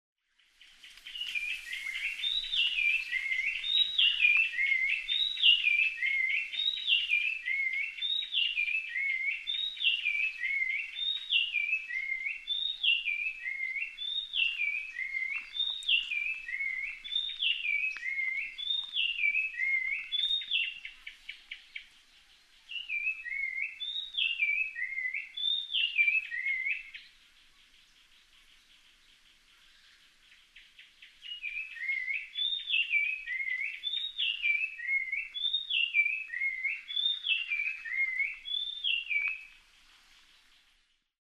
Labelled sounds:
Oriole Warbler (Hypergerus atriceps)